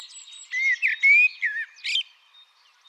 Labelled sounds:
Common Blackbird (Turdus merula)
- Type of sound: song
- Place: Mézières-en-Brenne, Indre, Centre-Val de Loire, France
- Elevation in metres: 110
- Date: 2021-04-13 07:10
- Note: Tascam DR05X - Dodotronic parabole - One song